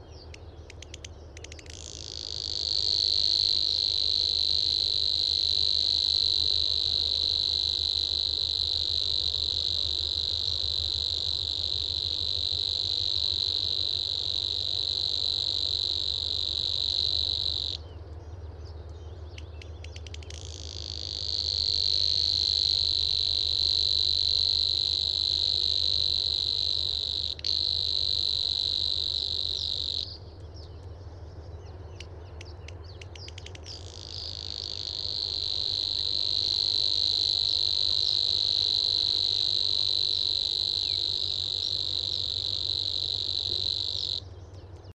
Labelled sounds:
Savi's Warbler (Locustella luscinioides)
- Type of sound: song